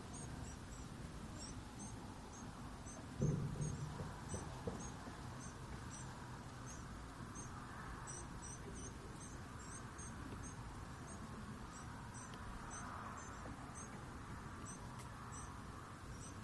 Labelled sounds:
Common Chiffchaff (Phylloscopus collybita)